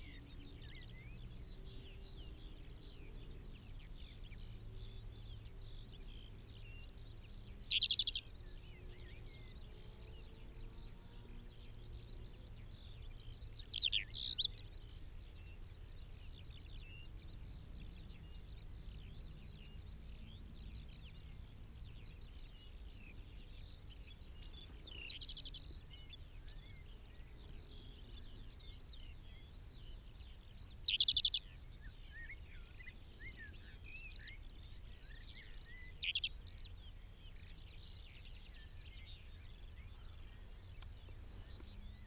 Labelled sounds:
Eurasian Skylark (Alauda arvensis)